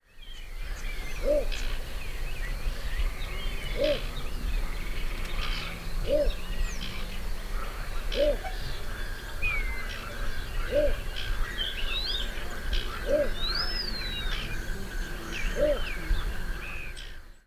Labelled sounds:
Little Bittern (Ixobrychus minutus)
- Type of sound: call, song
- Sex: male
- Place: Schötz, Willisau, Luzern, Switzerland
- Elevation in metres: 500
- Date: 2019-05-22 19:30
- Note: Teich, Weiher, Sumpf, Schilf, Abend, windstill, Sass im Schilf